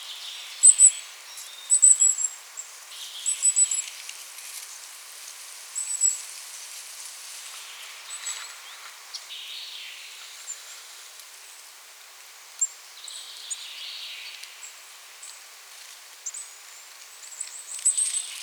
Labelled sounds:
Willow Tit (Poecile montanus)
- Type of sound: flight call
- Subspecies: salicarius
- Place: Włodawa, włodawski, lubelskie, Poland
- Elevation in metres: 170
- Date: 2019-03-19 09:00